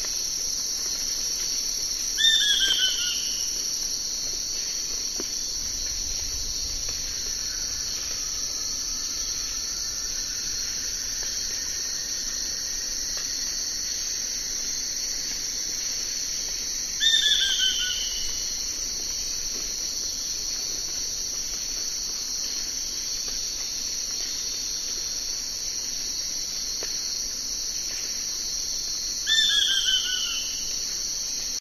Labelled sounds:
Crimson-winged Woodpecker (Picus puniceus)
- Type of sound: call